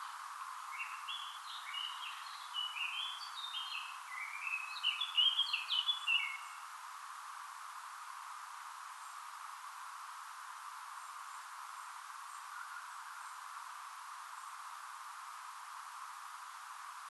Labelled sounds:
Eurasian Blackcap (Sylvia atricapilla)
- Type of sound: song